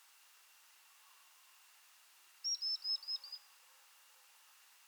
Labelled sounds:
Common Sandpiper (Actitis hypoleucos)
- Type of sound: nocturnal flight call
- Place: Osona (near Prats de Lluçanès), Barcelona, Catalunya, Spain
- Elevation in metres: 700
- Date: 2021-08-24 03:00